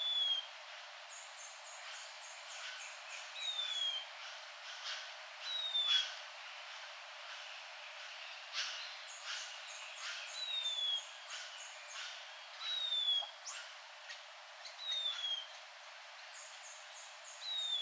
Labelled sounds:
Unicolored Antwren (Myrmotherula unicolor)
- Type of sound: song